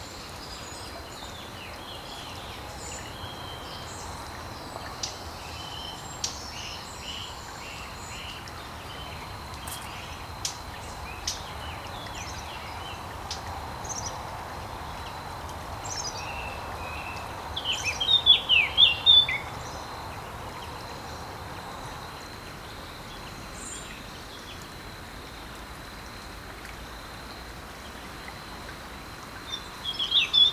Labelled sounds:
Eurasian Blackcap (Sylvia atricapilla)
- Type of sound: call, song
- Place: Santiago (near Tavira), Tavira, Faro, Portugal
- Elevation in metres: 10
- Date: 2019-02-07 17:31